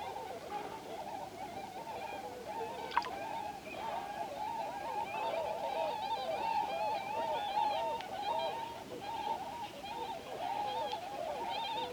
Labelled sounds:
Tundra Swan (Cygnus columbianus)
- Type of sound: song